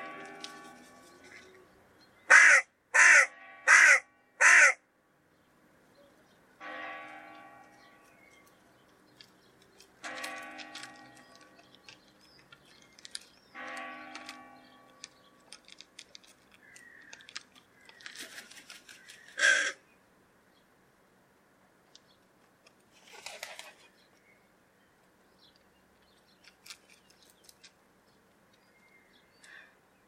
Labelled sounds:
Hooded Crow (Corvus cornix)